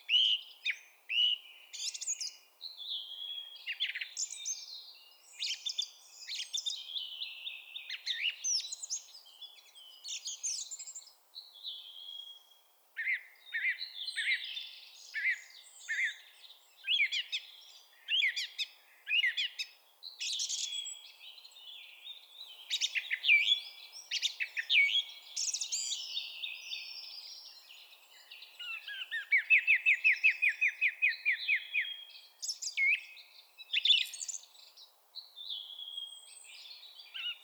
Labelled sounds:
Song Thrush (Turdus philomelos)
- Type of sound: song